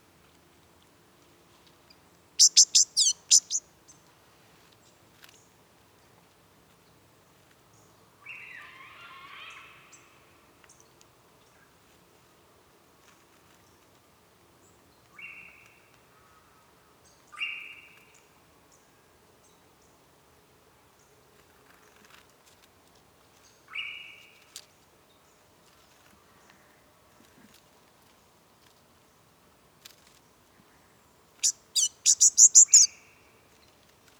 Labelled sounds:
Tasmanian Thornbill (Acanthiza ewingii)
- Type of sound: call